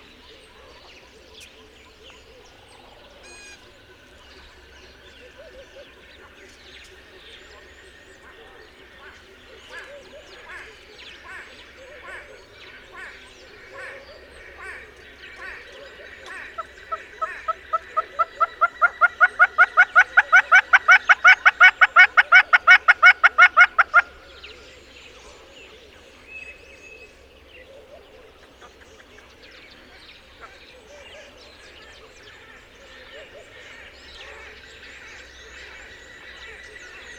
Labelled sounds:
Northern Red-billed Hornbill (Tockus erythrorhynchus)
- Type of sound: song